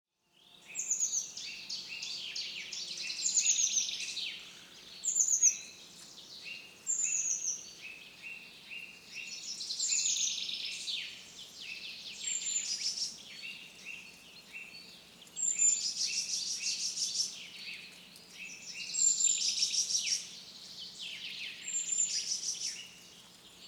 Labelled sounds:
Eurasian Blue Tit (Cyanistes caeruleus)
- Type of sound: call
- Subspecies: raddei
- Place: Darkesh, Maneh Va Samalqan, North Khorasan Province, Iran
- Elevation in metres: 1600
- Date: 2022-04-30 08:55